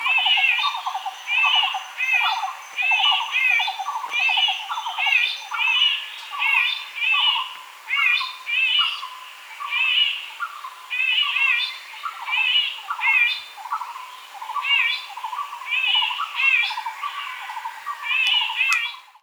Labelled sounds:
Grey-eyed Bulbul (Iole propinqua)
- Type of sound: call
- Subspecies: propinqua
- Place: Tambon Hin Tung, Amphoe Mueang Nakhon Nayok, Chang Wat Nakhon Nayok, Thailand
- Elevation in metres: 750
- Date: 2019-03-21 08:00